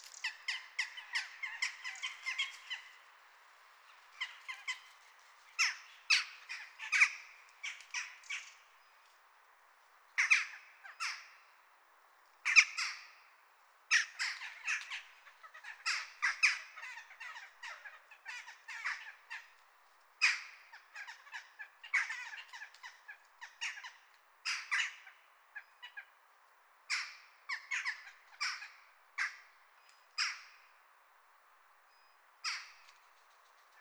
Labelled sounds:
Western Jackdaw (Coloeus monedula)
- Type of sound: call
- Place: Eglise St Houardon Landerneau, Finistère, Bretagne, France
- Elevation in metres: 10
- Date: 2024-01-18 07:39
- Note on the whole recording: city noise. the roost is front of the church in a tree